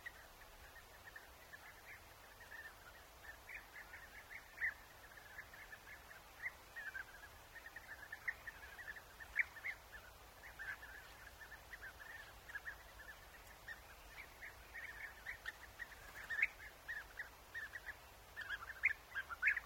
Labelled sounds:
European Bee-eater (Merops apiaster)